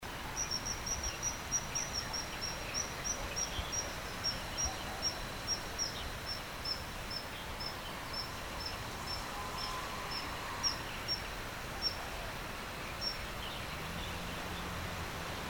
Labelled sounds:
Common Kingfisher (Alcedo atthis)
- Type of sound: call
- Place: Jing-Mei river, Taipei County, Taiwan
- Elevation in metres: 20
- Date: 2012-03-15 08:04